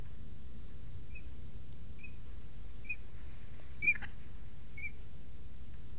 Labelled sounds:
Eurasian Teal (Anas crecca)
- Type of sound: flight call, nocturnal flight call
- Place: Great Britain (near Hunmanby), North Yorkshire, England, United Kingdom
- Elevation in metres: 60
- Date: 2020-04-03 02:25